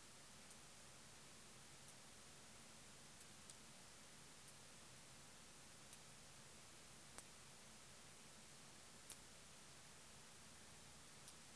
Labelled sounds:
Speckled Bush-cricket (Leptophyes punctatissima)
- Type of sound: calling song